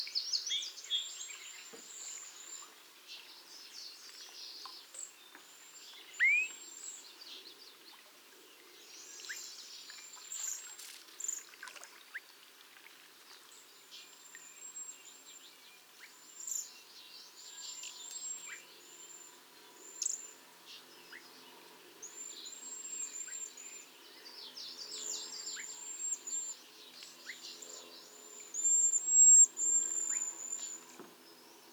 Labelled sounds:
Cedar Waxwing (Bombycilla cedrorum)
- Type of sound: call
- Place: Widgeon Creek, British Columbia, Canada
- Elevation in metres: 10
- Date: 2019-06-24 13:00